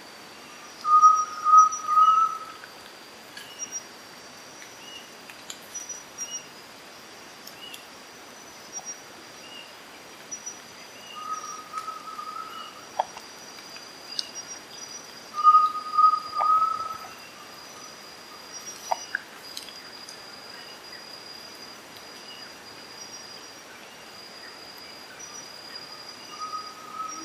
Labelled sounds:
Undulated Tinamou (Crypturellus undulatus)
- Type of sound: song
- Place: Taquaral de Goiás, Taquaral de Goiás, Goiás, Brazil
- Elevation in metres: 750
- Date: 2022-05-26 17:40